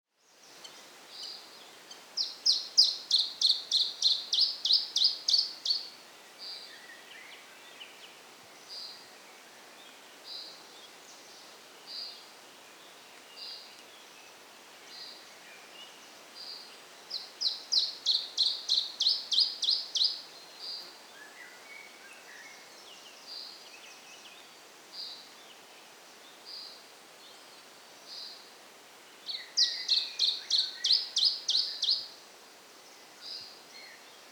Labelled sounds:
Common Chiffchaff (Phylloscopus collybita)
- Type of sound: song
- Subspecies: menzbieri
- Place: Naharkhoran trail, Gorgan, Golestan Province, Iran
- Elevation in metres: 950
- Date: 2022-04-26 08:30